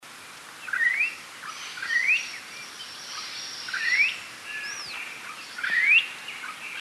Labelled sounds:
Campo Troupial (Icterus jamacaii)
- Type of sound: call
- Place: Parque Nacional Cavernas do Peruaçu, Januária, Minas Gerais, Brazil
- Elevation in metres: 750
- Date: 2003-08-11 7:17